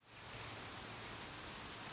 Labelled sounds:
Red-throated Pipit (Anthus cervinus)
- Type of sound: flight call
- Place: Amersfoort, Amersfoort, Utrecht, Netherlands
- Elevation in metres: 30
- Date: 2020-10-02 12:00
- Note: Telpost Hazewater